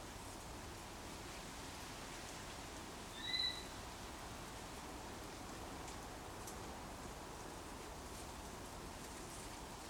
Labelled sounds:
Little Grebe (Tachybaptus ruficollis)
- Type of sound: flight call, nocturnal flight call
- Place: tuin Guus, Laplacestraat Amsterdam, Netherlands
- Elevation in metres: 0
- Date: 2023-07-02 02:45
- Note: Recorded with two Primo 172 mics in an urban garden in Amsterdam-Watergraafsmeer (east part of the city), surrounded by houses of 10 meters high. The garden itself is at 5 meter below sea level ... Normalized and totally filtered